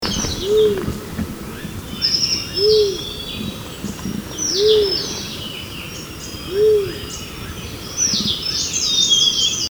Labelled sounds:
Barred Cuckoo-Dove (Macropygia unchall)
- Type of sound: call
- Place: Bompu Camp, Eaglenest, Arunachal Pradesh, India
- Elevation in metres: 1900
- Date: 2019-04-24 05:00